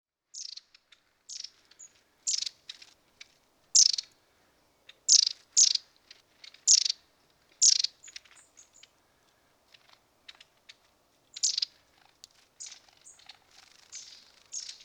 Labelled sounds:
Long-tailed Tit (Aegithalos caudatus)
- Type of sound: call
- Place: Korvbo, Falun Municipality, Dalarnas län, Sweden
- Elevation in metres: 140
- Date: 2021-03-13 16:00